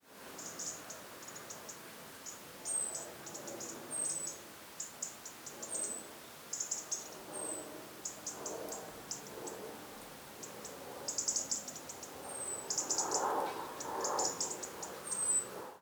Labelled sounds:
European Robin (Erithacus rubecula)
- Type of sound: flight call
- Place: Santiago (near Tavira), Tavira, Faro, Portugal
- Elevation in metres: 10
- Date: 2019-09-27 09:55
- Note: ecorder: Zoom H1n. Windscreen: Zoom WSU-1 Editing: Audacity (High-pass filter, sound normalized)